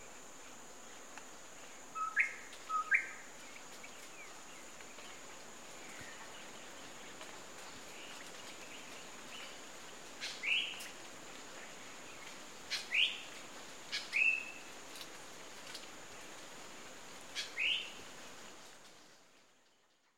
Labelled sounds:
Shining Drongo (Dicrurus atripennis)
- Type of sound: imitation, song
- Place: Forêt classée du Mont Tonkoui, Man, Montagnes District, Ivory Coast
- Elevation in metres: 1100
- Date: 2020-01-12 12:30
- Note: First two notes are that of an unknown bird (sounds like a Gonolek), then imitated by a Drongo, within a mixed species flock